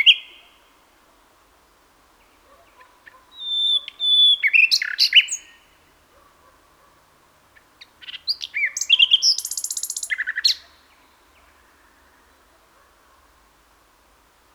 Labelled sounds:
Common Nightingale (Luscinia megarhynchos)
- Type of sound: song